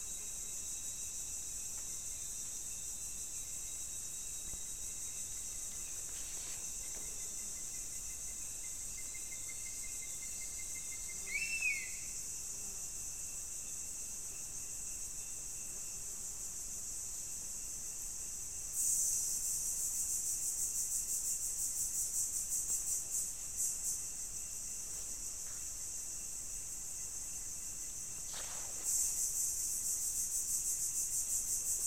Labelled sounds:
Cassin's Hawk-Eagle (Aquila africana)